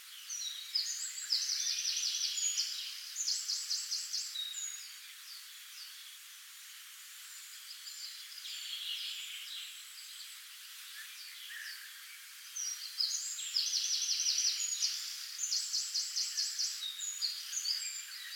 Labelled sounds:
Eurasian Wren (Troglodytes troglodytes)
- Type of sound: song